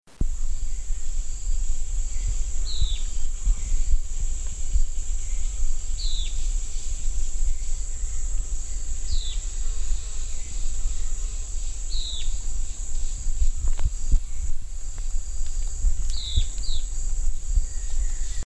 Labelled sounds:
Euler's Flycatcher (Lathrotriccus euleri)
- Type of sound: song
- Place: Pantiacolla Lodge, Manu, Madre de Dios, Peru
- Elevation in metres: 300
- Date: 2003-09-07 10:00